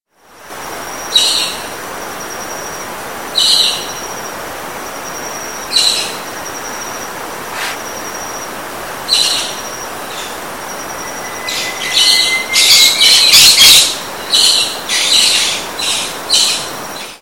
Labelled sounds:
Maroon-bellied Parakeet (Pyrrhura frontalis)
- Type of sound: song
- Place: São Francisco Xavier, São José dos Campos, São Paulo state, Brazil
- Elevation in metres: 1300
- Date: 2012-02-02 10:00
- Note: A flock about 12 individuals. Background voice of Speckle-breasted Antpitta (Hylopezus nattereri)